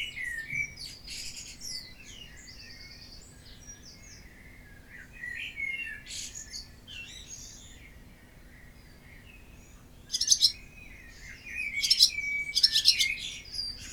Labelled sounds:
Barn Swallow (Hirundo rustica)
- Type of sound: song